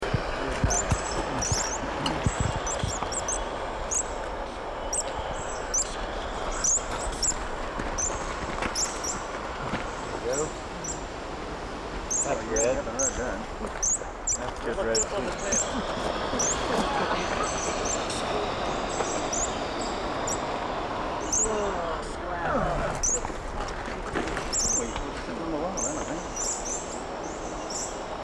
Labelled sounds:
Fairy Lorikeet (Charmosynopsis pulchella)
- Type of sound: flight call
- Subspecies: pulchella
- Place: Ok Tedi Mine low, Tabubil, Western Province, Papua New Guinea
- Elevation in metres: 840
- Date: 1996-08-07 08:11